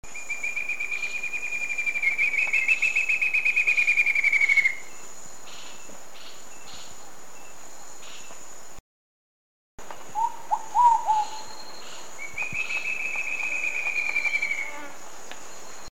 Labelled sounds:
Spot-crowned Antvireo (Dysithamnus puncticeps)
- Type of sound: song
- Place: El Diviso, Narino, Colombia
- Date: 1997-10-16 00:00
- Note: two parts, interval shortened